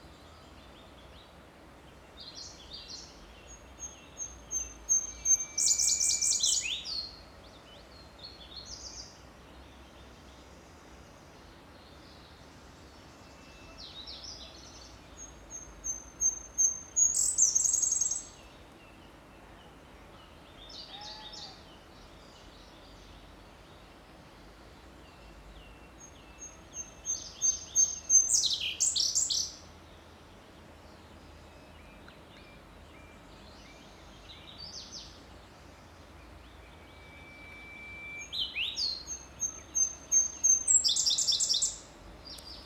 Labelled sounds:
Indian Blue Robin (Larvivora brunnea)
- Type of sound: song